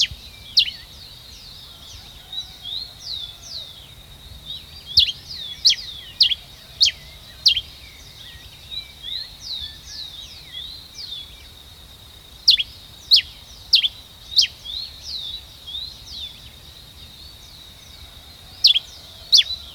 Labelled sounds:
Red Pileated Finch (Coryphospingus cucullatus)
- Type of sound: song